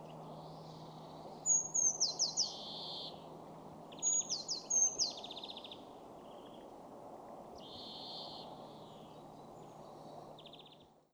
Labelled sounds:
Eurasian Blue Tit (Cyanistes caeruleus)
- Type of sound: call